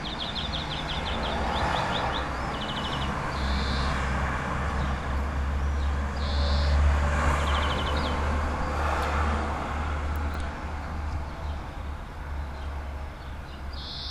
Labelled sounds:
European Greenfinch (Chloris chloris)
- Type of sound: song